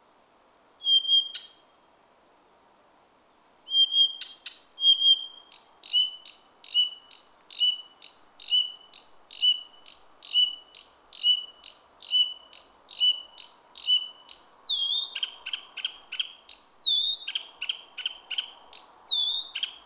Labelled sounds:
Blyth's Reed Warbler (Acrocephalus dumetorum)